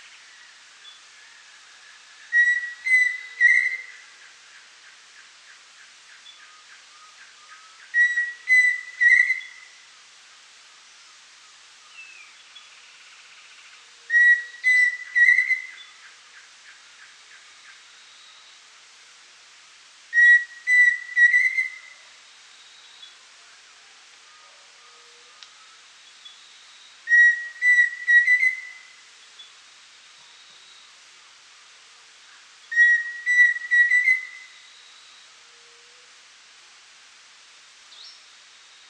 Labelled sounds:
Pheasant Cuckoo (Dromococcyx phasianellus)
- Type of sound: song